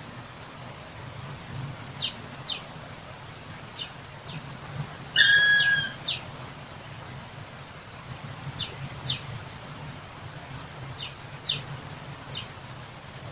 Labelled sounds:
Black Woodpecker (Dryocopus martius)